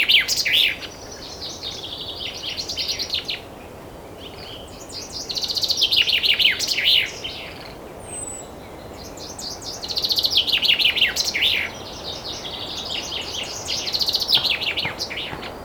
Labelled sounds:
Common Chaffinch (Fringilla coelebs)
- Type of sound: song